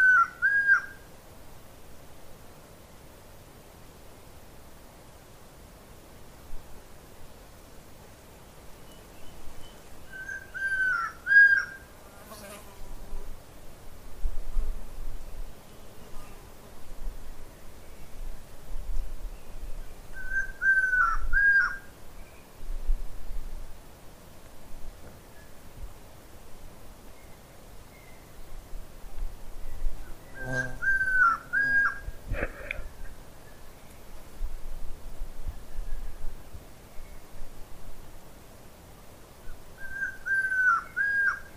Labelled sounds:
Chestnut-crowned Antpitta (Grallaria ruficapilla)
- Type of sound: song